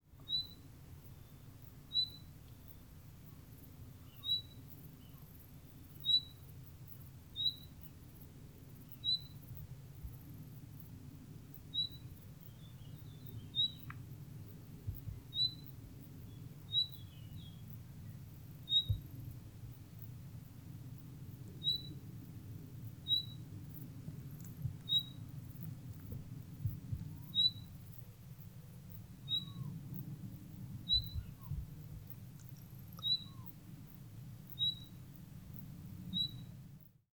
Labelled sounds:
Common Nightingale (Luscinia megarhynchos)
- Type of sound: call
- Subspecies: megarhynchos
- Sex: male
- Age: adult
- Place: Acquapendente, Province of Viterbo, Lazio, Italy
- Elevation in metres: 400
- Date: 2022-07-15 20:30